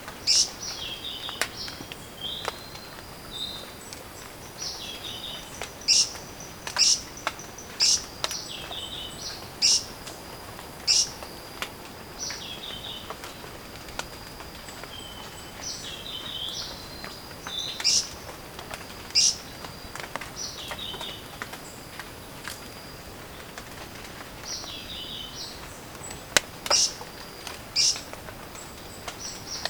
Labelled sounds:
White-whiskered Hermit (Phaethornis yaruqui)
- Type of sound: song